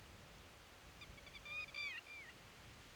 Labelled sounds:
Red-wattled Lapwing (Vanellus indicus)
- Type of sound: call
- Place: Alkwifriah, Al-Ahsa, Eastern Province, Saudi Arabia
- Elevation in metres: 70
- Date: 2021-12-03 09:00